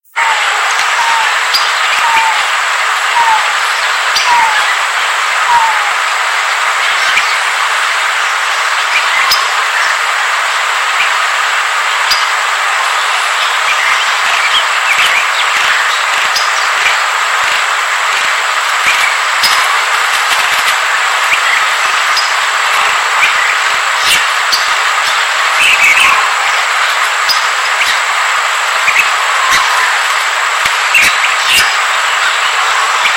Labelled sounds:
Yellow-billed Cuckoo (Coccyzus americanus)
- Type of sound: alarm call, begging call, call
- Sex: female
- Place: Mineral Wash, Bill Williams River NWR, Mohave, Arizona, United States
- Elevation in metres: 170
- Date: 2014-07-15 09:30
- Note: Soft cooing of presumed female (some researchers believe coo calls done by females), fledglings nearby. Same individual as XC255306